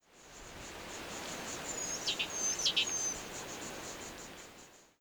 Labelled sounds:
Great Tit (Parus major)
- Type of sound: song, subsong
- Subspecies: excelsus
- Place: Ain Soltane, Ghardimaou, Gouvernorat de Jendouba, Tunisia
- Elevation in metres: 1000
- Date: 2015-05-15 09:30